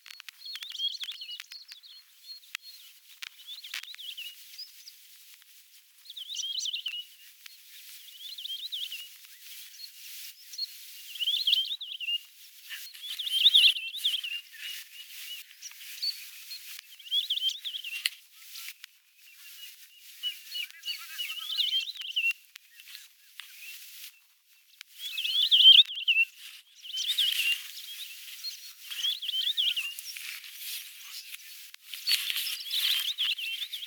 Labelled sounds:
Ashy Cisticola (Cisticola cinereolus)
- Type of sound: song